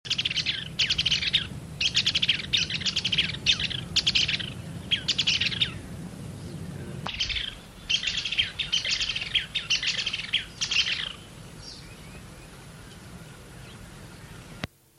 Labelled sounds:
Lesser Wagtail-Tyrant (Stigmatura napensis)
- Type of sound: song
- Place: Padre Island, near Cumaceba Lodge, Peru
- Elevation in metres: 100
- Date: 2006-01-19